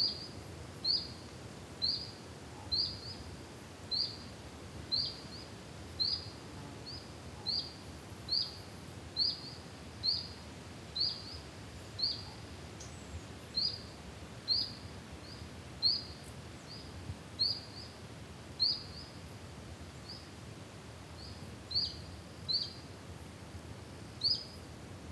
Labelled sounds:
Common Chiffchaff (Phylloscopus collybita)